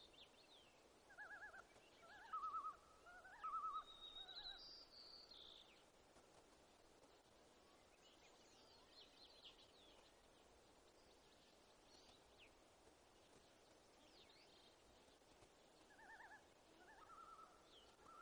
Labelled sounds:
Common Loon (Gavia immer)
- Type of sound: call